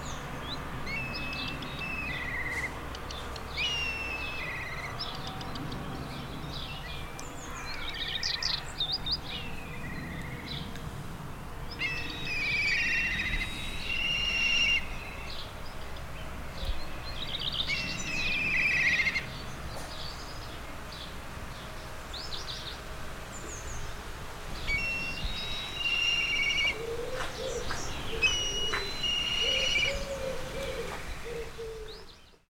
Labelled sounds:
Black Kite (Milvus migrans)
- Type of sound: call